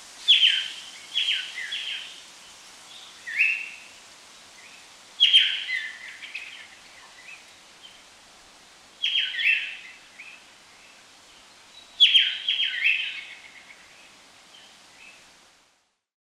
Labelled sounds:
Yellow-tinted Honeyeater (Ptilotula flavescens)
- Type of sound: dawn song